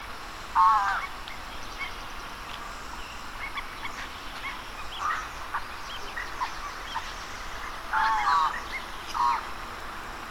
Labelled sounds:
Scarlet Ibis (Eudocimus ruber)
- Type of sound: call
- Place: Morrocoy NP, Falcon, Venezuela
- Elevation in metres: 0
- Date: 2000-08-10 10:00
- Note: ID certainty 90%. (Archiv. tape 116 side A track 14 seq. A)